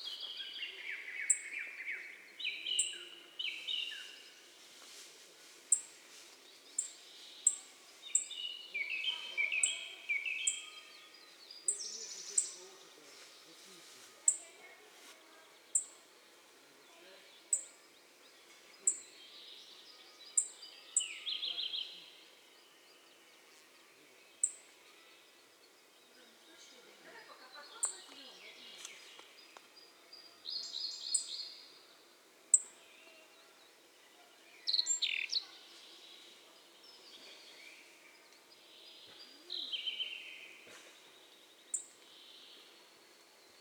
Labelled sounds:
Black-faced Bunting (Emberiza spodocephala)